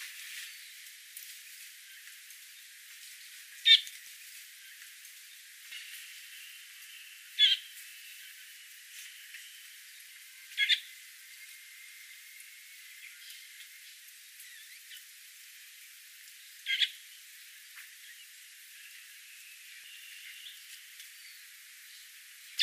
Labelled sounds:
Common Blackbird (Turdus merula)